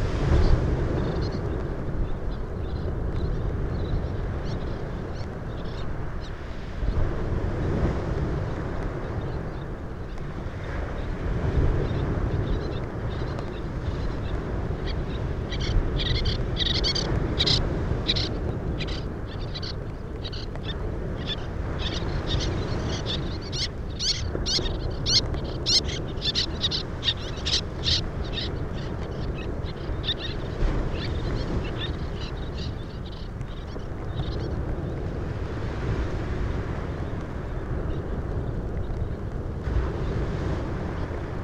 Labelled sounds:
Little Tern (Sternula albifrons)
- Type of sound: call